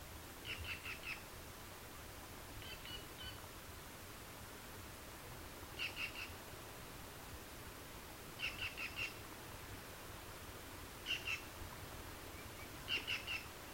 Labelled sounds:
Inca Jay (Cyanocorax yncas)
- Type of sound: call
- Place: La Playa de Belen, ANUC Los Estoraques, Sector Piritama, Norte de Santander, Colombia
- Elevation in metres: 1650
- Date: 2005-06-26 6:20